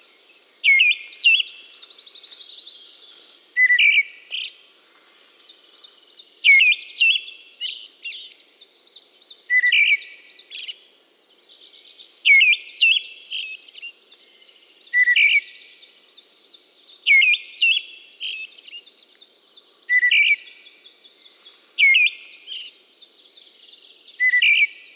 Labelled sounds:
Eyebrowed Thrush (Turdus obscurus)
- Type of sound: song
- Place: Slyudyansky District, Buryatia, Russian Federation
- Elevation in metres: 500
- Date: 2019-06-20 04:00